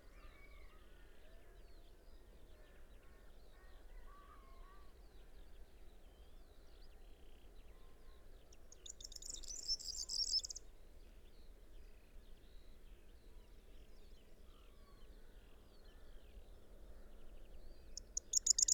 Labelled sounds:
Corn Bunting (Emberiza calandra)
- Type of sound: song